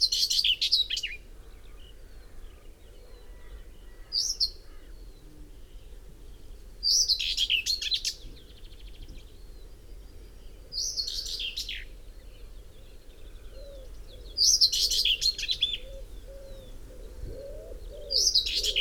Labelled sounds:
Common Whitethroat (Curruca communis)
- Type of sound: song